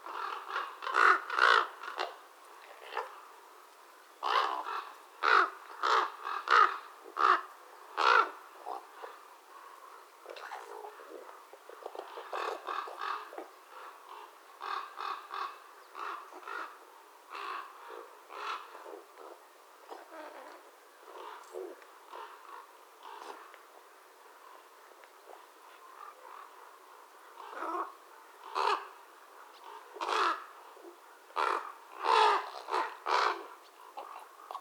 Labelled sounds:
Northern Raven (Corvus corax)